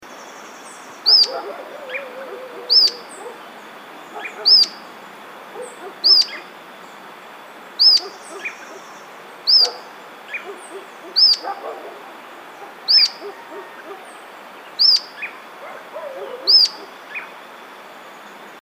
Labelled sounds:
Rough-legged Tyrannulet (Phyllomyias burmeisteri)
- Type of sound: call
- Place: Condomínio Pasárgada, Nova Lima, Minas Gerais, Brazil
- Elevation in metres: 1000
- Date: 2012-05-20 07:39